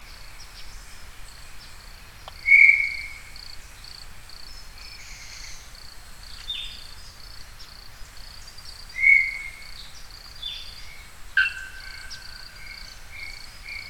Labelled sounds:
Brown Tinamou (Crypturellus obsoletus)
- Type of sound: song
- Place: Ubatuba - Folha Seca road, Sao Paulo, Brazil
- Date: 2004-07-22 16:30
- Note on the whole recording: ID certainty 100%. (Archiv. tape 321 side A track 5 seq. C)